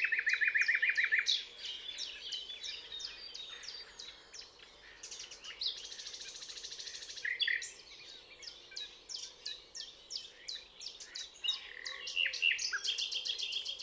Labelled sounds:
Common Nightingale (Luscinia megarhynchos)
- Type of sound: song